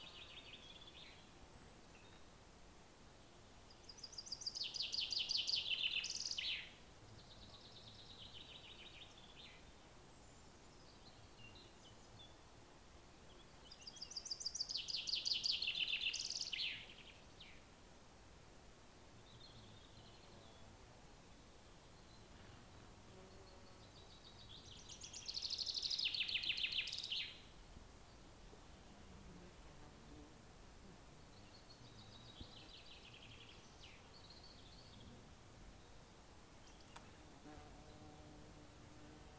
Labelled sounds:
Common Chaffinch (Fringilla coelebs)
- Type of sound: song